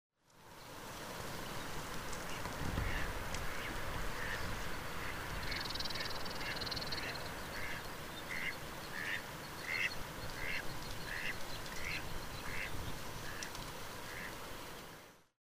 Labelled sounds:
Meller's Duck (Anas melleri)
- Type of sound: call
- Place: Bemanevika, Mahajanga, Madagascar
- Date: 2012-10-06 09:00